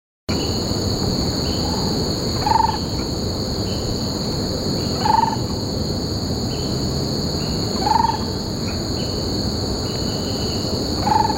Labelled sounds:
Lineated Barbet (Psilopogon lineatus)
- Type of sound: call, song
- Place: Green corridor @ blackmoor drive, Singapore
- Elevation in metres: 30
- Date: 2016-10-03 19:00